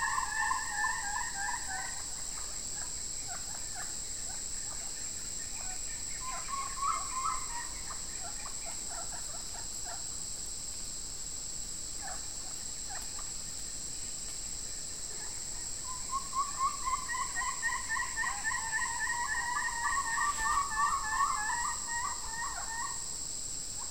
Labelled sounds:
Red-billed Dwarf Hornbill (Lophoceros camurus)
- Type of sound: song